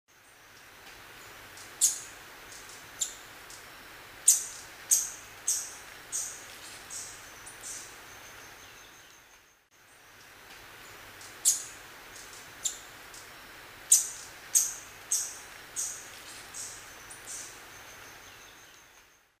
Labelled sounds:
Scaly-throated Foliage-gleaner (Anabacerthia variegaticeps)
- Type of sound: flight call, flight calls
- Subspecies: temporalis
- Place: Esmeraldas: Río Negro Chico, S of Alto Tambo, Ecuador
- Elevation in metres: 1100